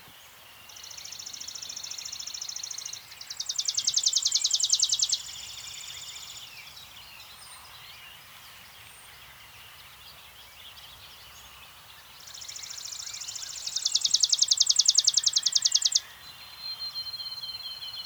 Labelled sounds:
Chipping Sparrow (Spizella passerina)
- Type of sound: song